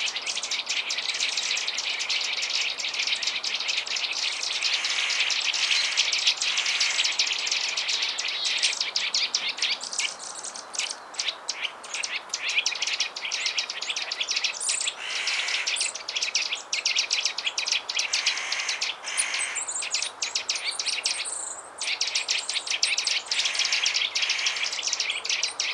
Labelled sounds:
Eurasian Nuthatch (Sitta europaea)